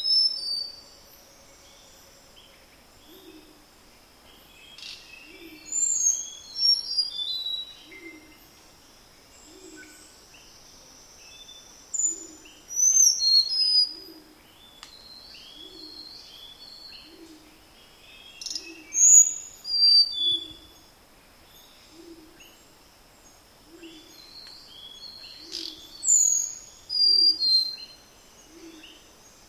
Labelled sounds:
White-throated Jungle Flycatcher (Vauriella albigularis)
- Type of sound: song